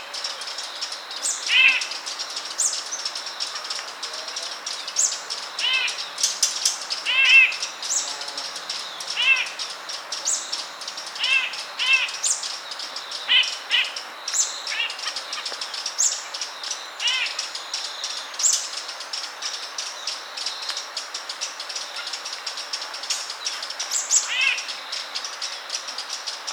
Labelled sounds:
Grey-eyed Bulbul (Iole propinqua)
- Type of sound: alarm call